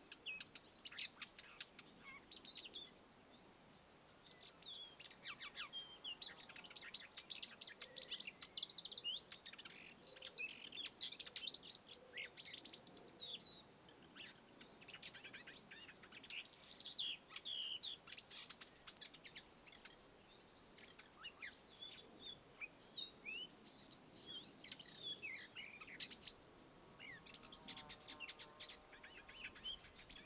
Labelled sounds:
Eastern Subalpine Warbler (Curruca cantillans)
- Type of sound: song